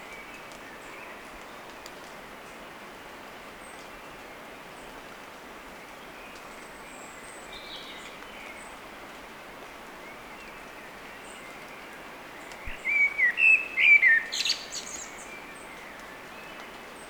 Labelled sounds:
Common Blackbird (Turdus merula)
- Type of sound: song